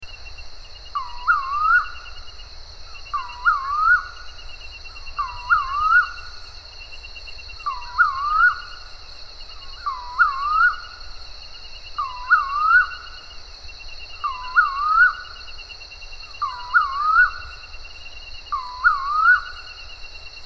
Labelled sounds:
Silky-tailed Nightjar (Antrostomus sericocaudatus)
- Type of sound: song
- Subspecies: sericocaudatus
- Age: adult
- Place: Forestal Belga (Cruce Caballero), San Pedro, Misiones, Argentina
- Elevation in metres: 420
- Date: 2019-10-10 22:30
- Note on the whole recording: Aves Argentinas/AOP (Informe Aves Forestal Belga: especie 10). BLL513/37. Entre los arroyos Persiguero y río Pepirí Guazú